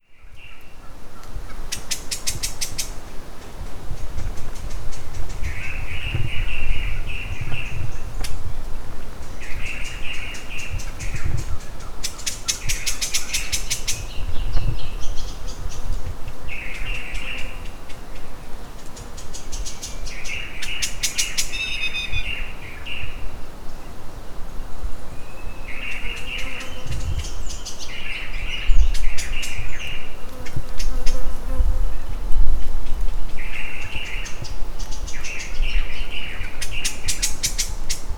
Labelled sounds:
Red-crowned Ant Tanager (Habia rubica)
- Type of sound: alarm call, call
- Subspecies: rubica
- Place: Highway 101 SW de Cataratas de Iguazu, PN Iguazu, Missiones, Argentina
- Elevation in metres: 240
- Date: 2015-07-25 08:00
- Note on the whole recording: Grupo en borde de selva recorriendo el estrato bajo. PN Iguazú, Selva Atlántica Interior